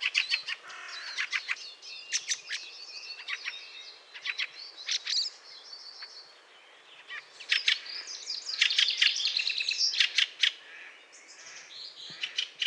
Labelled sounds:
Fieldfare (Turdus pilaris)
- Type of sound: song